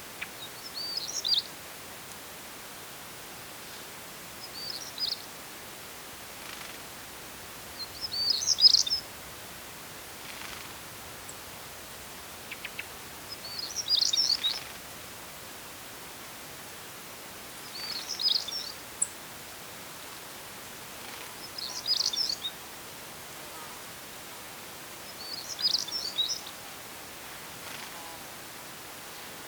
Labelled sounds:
European Stonechat (Saxicola rubicola)
- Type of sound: song